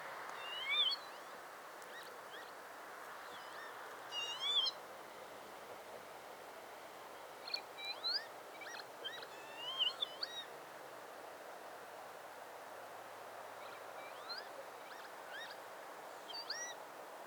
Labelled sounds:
Northern Lapwing (Vanellus vanellus)
- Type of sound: alarm call, flight call
- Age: adult
- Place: Gmina Stary Sącz (near Stary Sącz), nowosądecki, Małopolskie, Poland
- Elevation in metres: 300
- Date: 2022-04-12 21:00